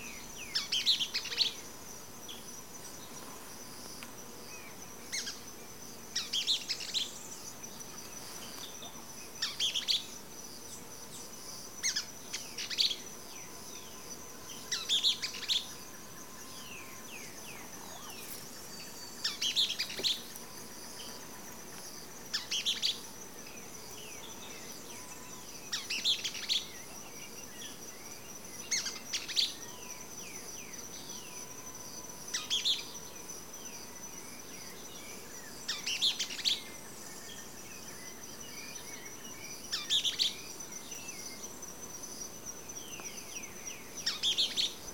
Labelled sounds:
Mouse-colored Tyrannulet (Phaeomyias murina)
- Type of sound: song